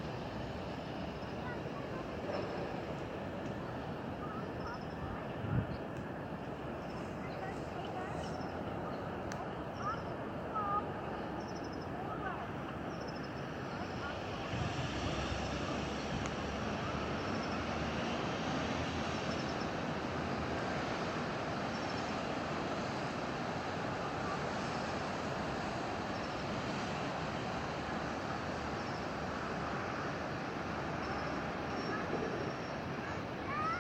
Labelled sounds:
Dunnock (Prunella modularis)
- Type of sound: flight call